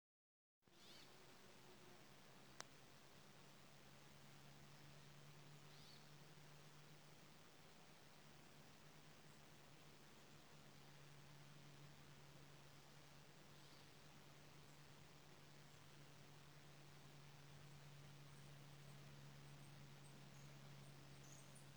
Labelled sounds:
Brambling (Fringilla montifringilla)
- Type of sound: call
- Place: Sambuca Pistoiese, Provincia di Pistoia, Toscana, Italy
- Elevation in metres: 700
- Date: 2019-10-27 14:00
- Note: Hello to all. I need help for this verse recorded in the Italian appenino (Tuscany - Emilia Romagna) on October 27th in the mixed forest at 700 mats